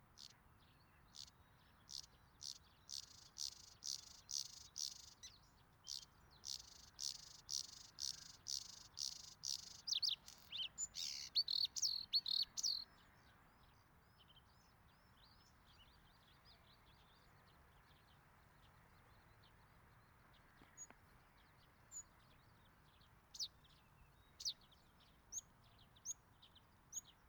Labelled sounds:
Bluethroat (Luscinia svecica)
- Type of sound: song
- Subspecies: svecica
- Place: Irkutsk, Gorod Irkutsk, Irkutskaya oblast', Russian Federation
- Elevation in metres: 420
- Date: 2019-06-17 08:00